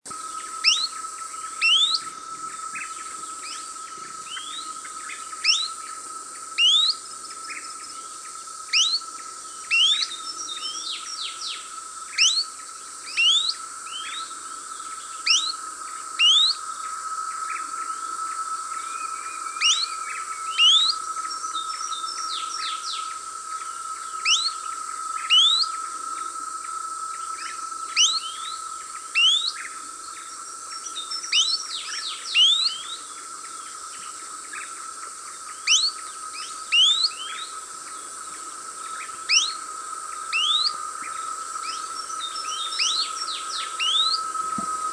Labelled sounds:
Ochre-cheeked Spinetail (Synallaxis scutata)
- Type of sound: song
- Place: Jeremoabo, BA. Fazenda Estreito, Brazil
- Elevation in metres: 280
- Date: 2004-03-26 05:19